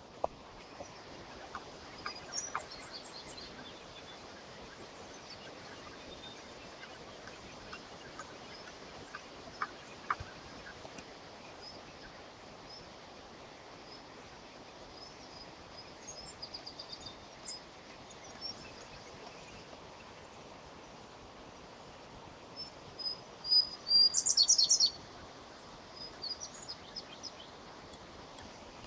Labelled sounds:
Indian Blue Robin (Larvivora brunnea)